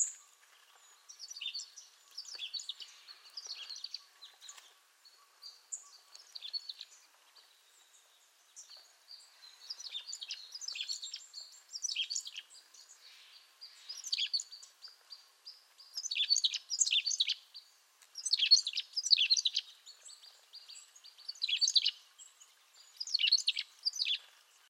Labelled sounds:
Mexican Chickadee (Poecile sclateri)